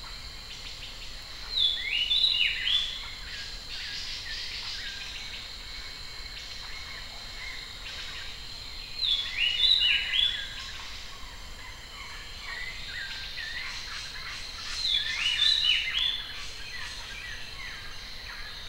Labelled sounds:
Spot-breasted Wren (Pheugopedius maculipectus)
- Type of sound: song